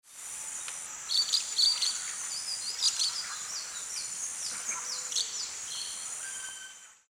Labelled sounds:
Brown Lory (Chalcopsitta duivenbodei)
- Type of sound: call
- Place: Paupe, Frieda River, East Sepik Province, Papua New Guinea
- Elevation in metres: 75
- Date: 2010-06-04 07:50